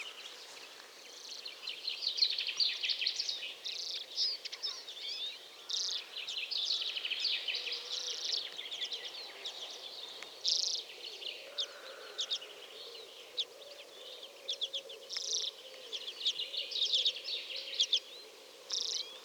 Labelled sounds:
Lesser Redpoll (Acanthis cabaret)
- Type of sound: call, flight call, song
- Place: Saint-Léger-en-Yvelines, Yvelines, Île-de-France, France
- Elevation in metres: 130
- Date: 2021-03-07 08:00